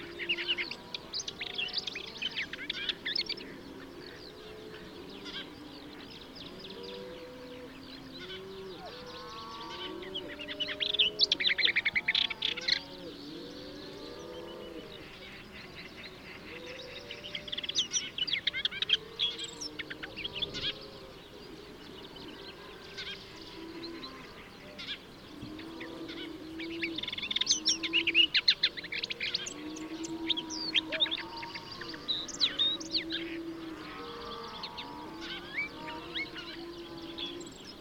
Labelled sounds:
Lesser Whitethroat (Curruca curruca)
- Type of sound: song